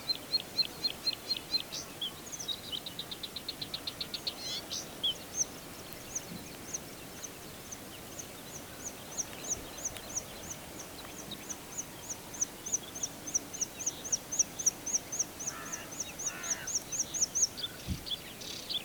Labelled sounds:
Bluethroat (Luscinia svecica)
- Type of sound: song